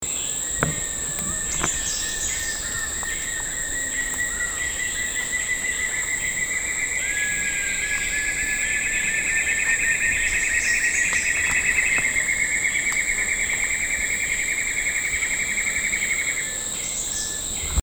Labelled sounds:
Black-and-yellow Broadbill (Eurylaimus ochromalus)
- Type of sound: song
- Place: Kinabatangan District (near Kinabatangan), Bahagian Sandakan, Sabah, Malaysia
- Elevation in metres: 20
- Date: 2022-05-24 06:30